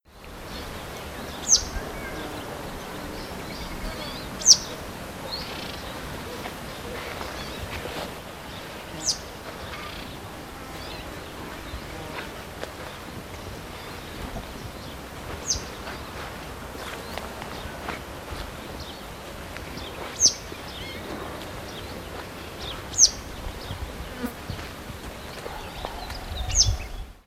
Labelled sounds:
Citrine Wagtail (Motacilla citreola)
- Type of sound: call
- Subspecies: calcarata
- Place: Shey marshes, Ladakh, India
- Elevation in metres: 3200
- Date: 2014-06-19 14:00